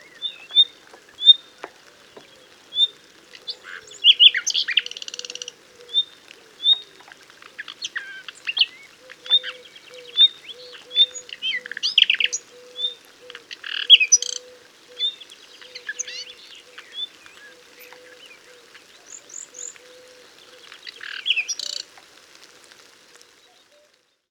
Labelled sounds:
Common Nightingale (Luscinia megarhynchos)